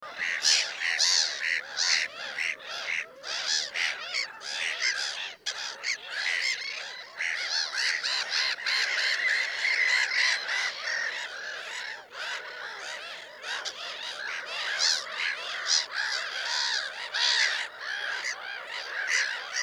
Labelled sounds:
Black-headed Gull (Chroicocephalus ridibundus)
- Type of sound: call
- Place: Hornborgarsjön, Västergötland, Sweden
- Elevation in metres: 120
- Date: 2011-04-29 17:09